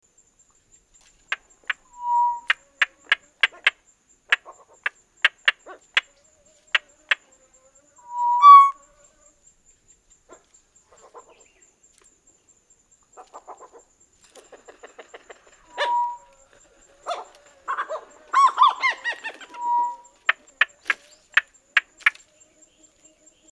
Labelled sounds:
Ethiopian Boubou (Laniarius aethiopicus)
- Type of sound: call, song
- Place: Melka Ghebdu, Ethiopia
- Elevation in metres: 1300
- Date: 2014-12-21 16:30
- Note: calls and a little bit of song from a pair of birds moving hidden in tall, dense growth along a dry stream bed surrounded by dense thornscrub